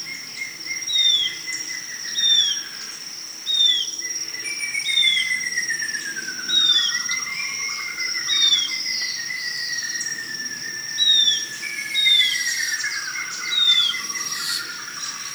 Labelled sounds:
Unicolored Antwren (Myrmotherula unicolor)
- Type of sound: song